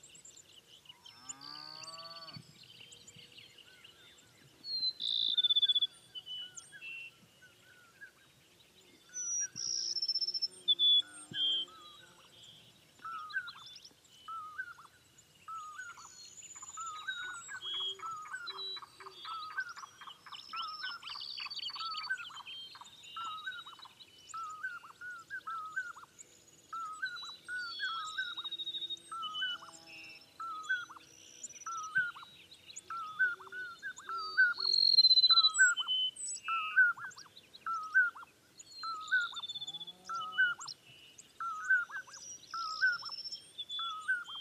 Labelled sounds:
Common Poorwill (Phalaenoptilus nuttallii)
- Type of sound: song